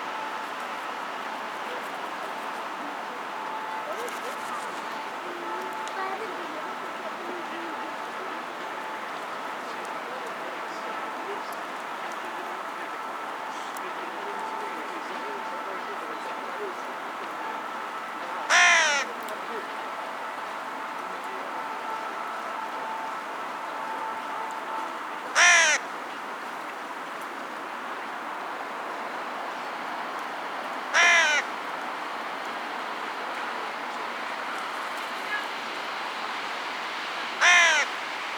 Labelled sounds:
Carrion Crow (Corvus corone)
- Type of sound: begging call